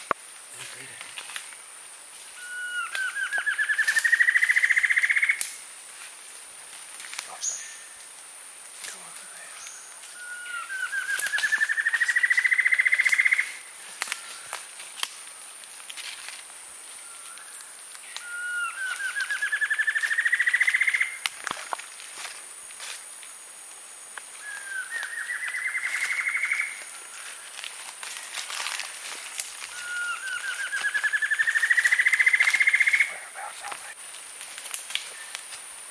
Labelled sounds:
Common Paradise Kingfisher (Tanysiptera galatea)
- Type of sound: song
- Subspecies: minor
- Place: hunting camp at Elevala River, Kiunga, Western Province, Papua New Guinea
- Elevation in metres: 40
- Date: 2019-09-07 17:00
- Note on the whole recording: Natural calls from single individual